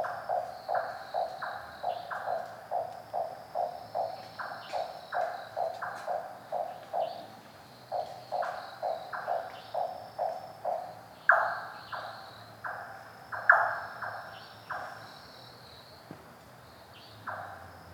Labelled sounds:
Large-tailed Nightjar (Caprimulgus macrurus)
- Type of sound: song